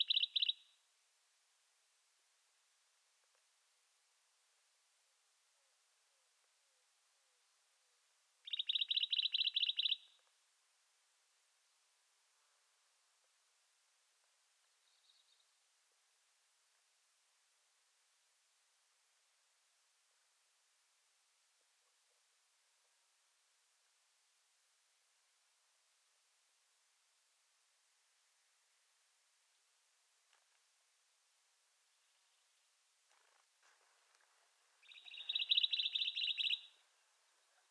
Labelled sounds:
Juniper Titmouse (Baeolophus ridgwayi)